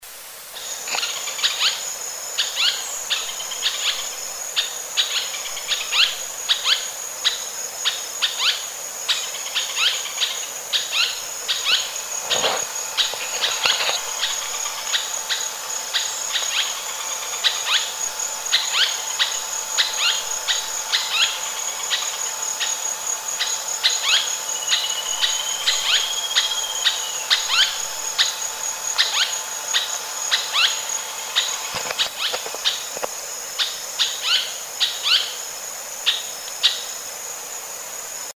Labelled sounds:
White-eyed Foliage-gleaner (Automolus leucophthalmus)
- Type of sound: call, song
- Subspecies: sulphurascens
- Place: Sendero Malvinas Argentinas, Seccional Uruzú, Parque Provincial Urugua-í, Comandante Andresito, Misiones, Argentina
- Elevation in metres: 360
- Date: 2008-04-18